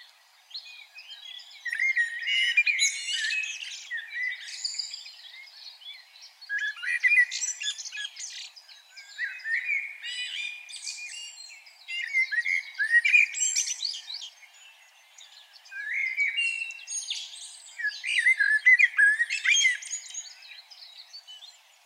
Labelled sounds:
Common Blackbird (Turdus merula)
- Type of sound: song